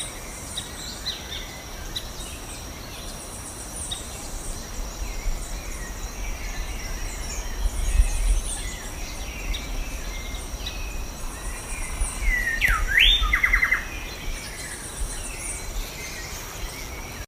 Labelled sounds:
Black-throated Wren (Pheugopedius atrogularis)
- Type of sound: song